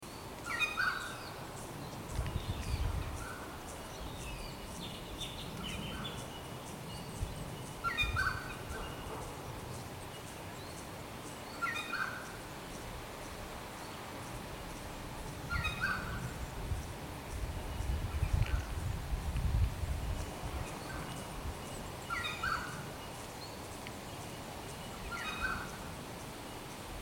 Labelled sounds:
Noisy Friarbird (Philemon corniculatus)
- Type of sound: call
- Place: Murrays Beach, City of Lake Macquarie, New South Wales, Australia
- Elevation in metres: 70
- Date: 2021-12-23 08:00